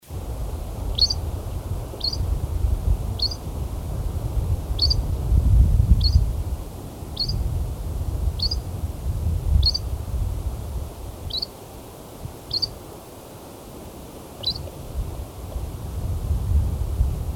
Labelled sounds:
Brown-backed Chat-Tyrant (Ochthoeca fumicolor)
- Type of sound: dawn song
- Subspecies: brunneifrons
- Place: Carchi: Aguas Hediondas, Páramo El Angel, Ecuador
- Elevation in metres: 3520
- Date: 2002-09-14 05:45